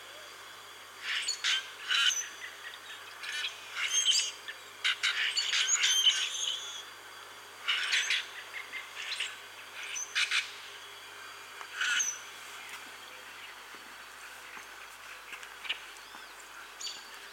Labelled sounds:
Common Grackle (Quiscalus quiscula)